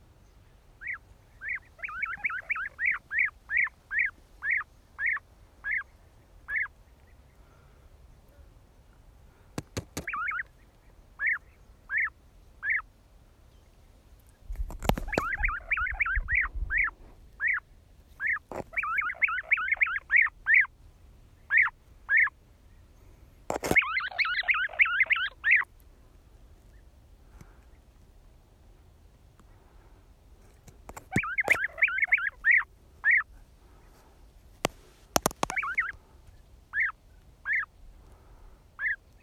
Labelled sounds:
European Bee-eater (Merops apiaster)
- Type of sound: begging call
- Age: juvenile
- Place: Strachotice, Znojmo, Jihomoravský kraj, Czech Republic
- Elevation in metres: 240
- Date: 2019-07-16 16:00
- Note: Nestlings of Merops apiaster (about 2-3 weeks old) calling from the nest burrow. You can hear the knocking noise in the recording – that was me gently knocking at the entrance to get response from the young ones inside. Disturbed only for a minute or so. No sound editing was done